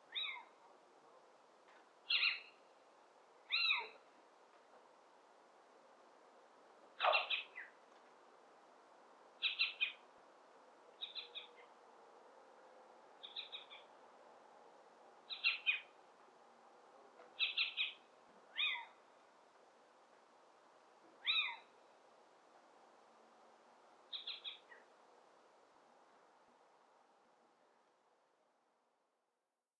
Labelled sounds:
Little Owl (Athene noctua)